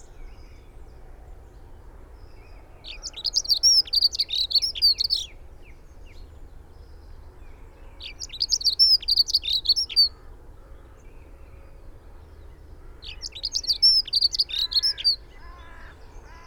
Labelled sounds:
Dunnock (Prunella modularis)
- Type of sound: song